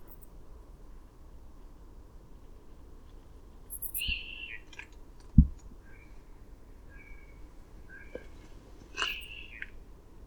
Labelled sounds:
Eurasian Eagle-Owl (Bubo bubo)
- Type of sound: begging call